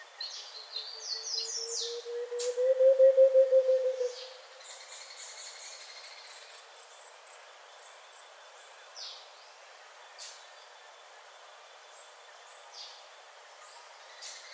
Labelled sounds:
Variegated Antpitta (Grallaria varia)
- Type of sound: song
- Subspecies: imperator
- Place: Parque Estadual Intervales, SP, Brazil
- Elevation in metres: 800
- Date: 2016-09-10 06:00